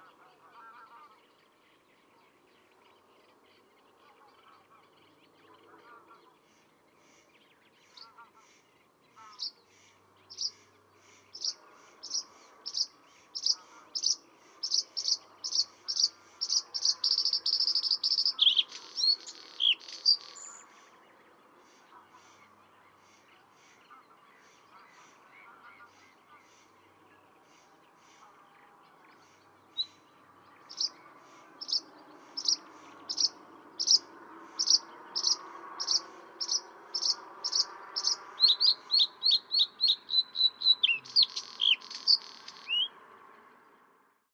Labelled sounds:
Bluethroat (Luscinia svecica)
- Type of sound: song